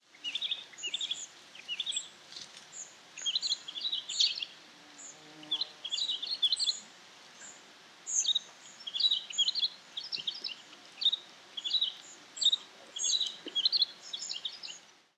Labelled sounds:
Woodlark (Lullula arborea)
- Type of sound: call
- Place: Kåddis, Umeå, Västerbottens län, Sweden
- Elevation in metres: 60
- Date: 2022-08-05 09:00